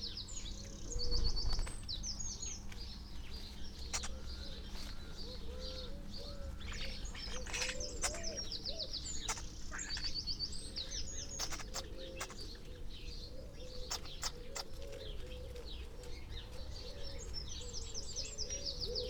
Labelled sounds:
Common Starling (Sturnus vulgaris)